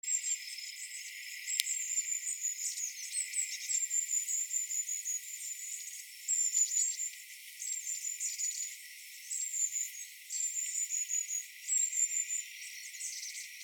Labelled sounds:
Long-tailed Tit (Aegithalos caudatus)
- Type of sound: call, flight call
- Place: Novocheboksarsk, gorod Novocheboksarsk, Chuvashia, Russian Federation
- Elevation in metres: 80
- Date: 2014-10-11 09:00